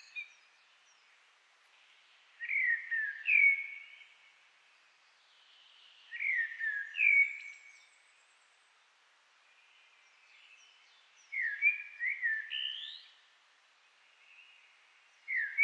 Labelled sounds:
Common Blackbird (Turdus merula)
- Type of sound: song